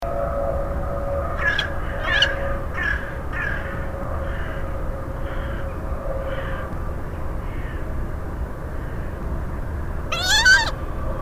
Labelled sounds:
Wood Duck (Aix sponsa)
- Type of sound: call
- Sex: female
- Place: Port Żerański, Poland
- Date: 2011-02-06 16:00
- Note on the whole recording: beginning with first type and after with second one